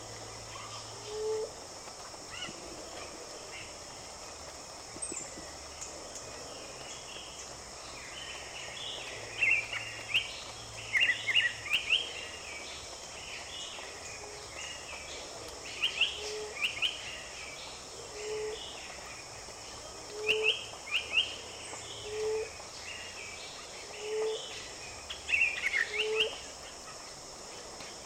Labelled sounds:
Common Emerald Dove (Chalcophaps indica)
- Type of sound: call